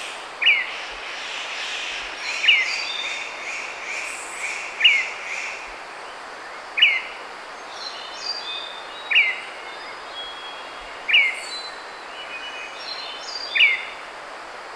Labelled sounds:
Grey-breasted Wood Wren (Henicorhina leucophrys)